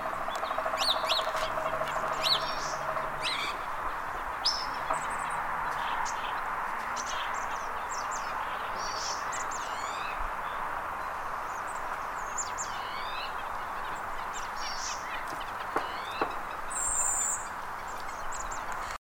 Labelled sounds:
Spotted Towhee (Pipilo maculatus)
- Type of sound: 2 adults in close proximity Recorded on a Marantz PMD661 recorder using a Sennheiser ME66 microphone. playback-used:no